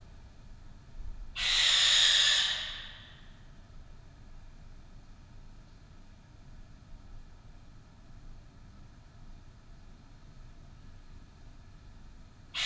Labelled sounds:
Western Barn Owl (Tyto alba)
- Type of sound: call
- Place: Pastriz, Zaragoza, Aragón, Spain
- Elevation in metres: 180
- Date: 2016-12-11 07:00
- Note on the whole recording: Reclamo dentro de un edificio